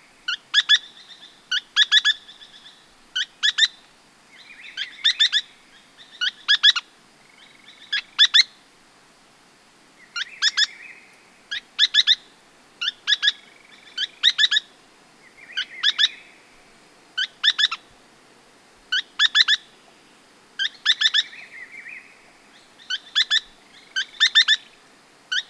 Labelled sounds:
Spix's Spinetail (Synallaxis spixi)
- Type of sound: canto